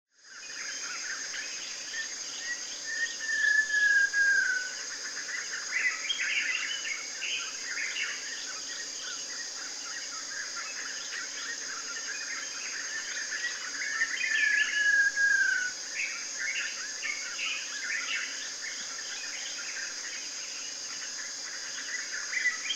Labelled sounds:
Red-tailed Bristlebill (Bleda syndactylus)
- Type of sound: song
- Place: Mad Man's crossing, Jimbe drainage, North-western province, Zambia
- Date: 2019-09-23 05:45